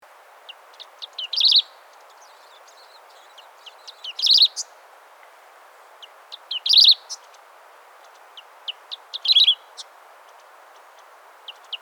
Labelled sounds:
Wedge-tailed Grass Finch (Emberizoides herbicola)
- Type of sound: song
- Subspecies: sphenurus
- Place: Rio Kukenan camp on the way to Cerro Roraima, Bolivar, Venezuela
- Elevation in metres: 1600
- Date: 2008-07-06 05:50